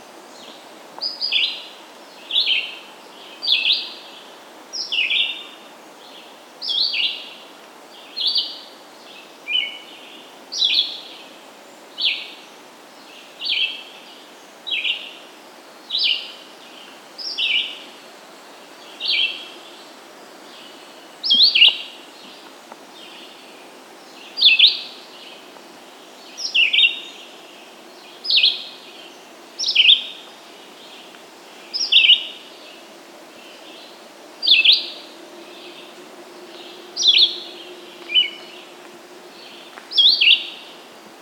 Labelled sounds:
Red-eyed Vireo (Vireo olivaceus)
- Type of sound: song
- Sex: male
- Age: adult
- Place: West Mount Vernon, Kennebec County, Maine, United States
- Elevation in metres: 110
- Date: 2020-07-24 09:32
- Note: Recorded in a rural yard as the bird was moving among deciduous trees. Equipment: Sony PCM-M10 and a Sennheiser ME67. Edits: trimmed and normalized to -3 dB